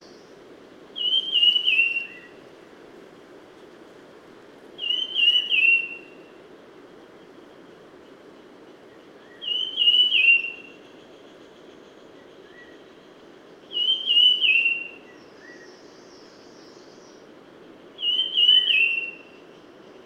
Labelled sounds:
Beautiful Sibia (Heterophasia pulchella)
- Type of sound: song
- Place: Baihualing, Gaoligongshan, Yunnan, China
- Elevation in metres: 2600
- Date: 2014-04-25 12:30